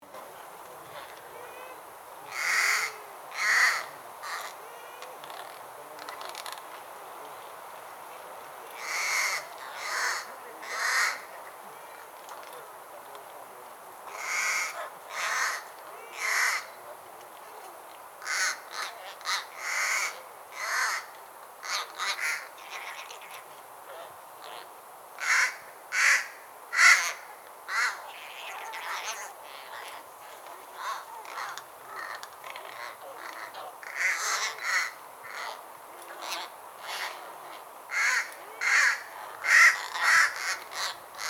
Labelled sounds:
Hispaniolan Palm Crow (Corvus palmarum)
- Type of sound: call
- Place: Sierra de Bhaoruco, Pedernales, Pedernales Province, Dominican Republic
- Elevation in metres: 1300
- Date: 2022-02-06 11:00
- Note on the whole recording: Small flock, about 10m away in montane pine forest